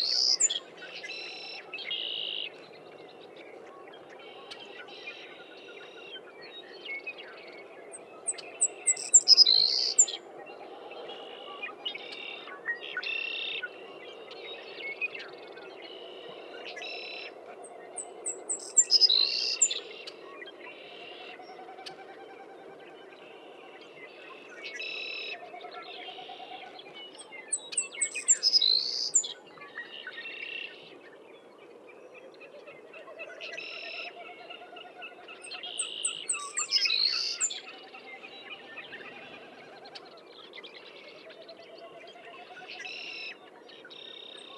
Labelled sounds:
Savannah Sparrow (Passerculus sandwichensis)
- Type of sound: song